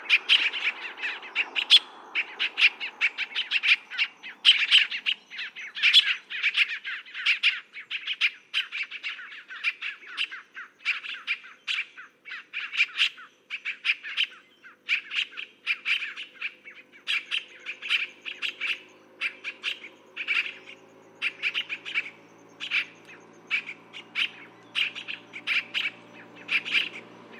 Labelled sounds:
Scarlet-throated Tanager (Compsothraupis loricata)
- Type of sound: call
- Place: Crato, Ceará, Brazil
- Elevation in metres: 460
- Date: 2017-03-05 15:00